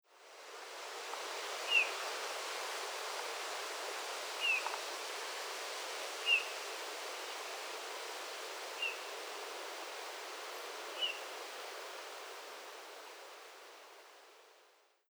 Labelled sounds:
Eurasian Bullfinch (Pyrrhula pyrrhula)
- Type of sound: call
- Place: Naturpark Stromberg-Heuchelberg, Baden-Württemberg, Germany
- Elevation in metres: 440
- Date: 2014-08-17
- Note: Perched in treetops, calls just before taking off. Mixed forest, windy, noon